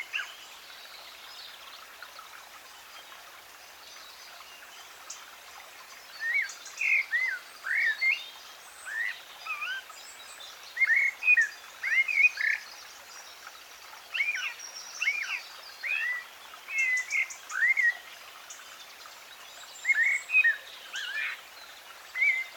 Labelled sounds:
Common Blackbird (Turdus merula)